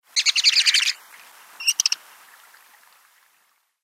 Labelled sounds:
White-winged Cinclodes (Cinclodes atacamensis)
- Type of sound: song
- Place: PN Lauca, XV Region, Chile
- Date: 2001-07-30